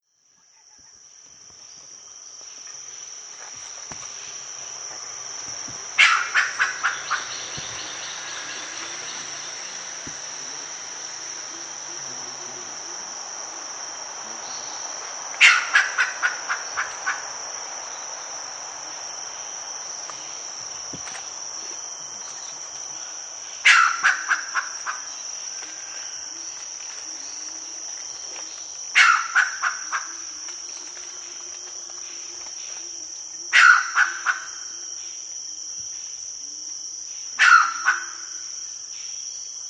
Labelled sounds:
Malayan Peacock-Pheasant (Polyplectron malacense)
- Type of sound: call
- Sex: male
- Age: adult
- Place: Krau Wildlife Reserve, Malaysia
- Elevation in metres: 240
- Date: 2019-12-23 09:30